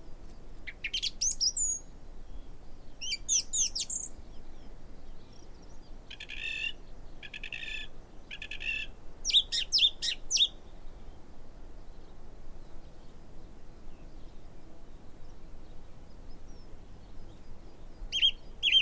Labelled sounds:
Song Thrush (Turdus philomelos)
- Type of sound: song